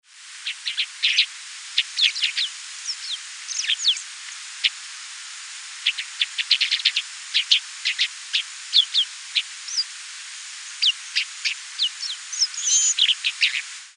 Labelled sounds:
White-browed Blackbird (Leistes superciliaris)
- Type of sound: call
- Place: Brejo das Almas, Minas Gerais, Brazil
- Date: 2001-07-11